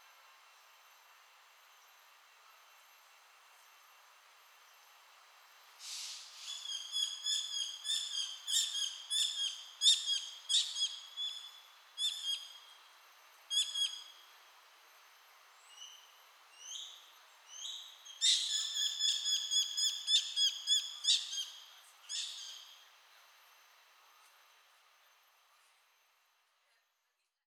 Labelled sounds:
Collared Kingfisher (Todiramphus chloris)